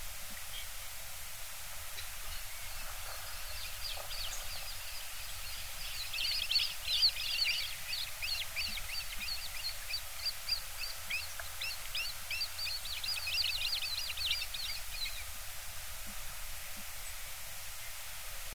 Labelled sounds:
Biscutate Swift (Streptoprocne biscutata)
- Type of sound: flight call